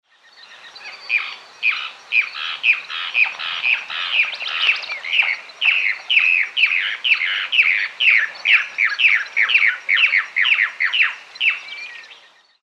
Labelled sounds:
Brown Cacholote (Pseudoseisura lophotes)
- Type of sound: song
- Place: Argentina Alto Lindo-Sierras Chicas, Rio Cuarto, Cordoba, Argentina
- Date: 1991-12-18